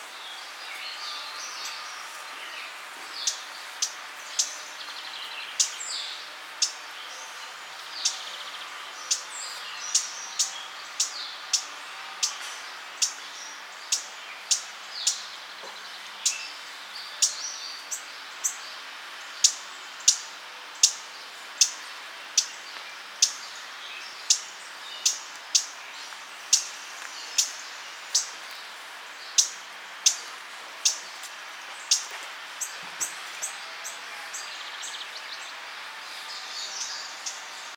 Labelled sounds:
Mourning Warbler (Geothlypis philadelphia)
- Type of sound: call